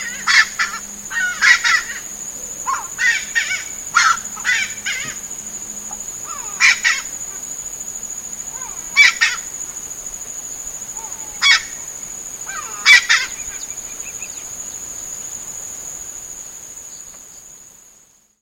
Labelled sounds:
Giant Wood Rail (Aramides ypecaha)
- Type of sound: song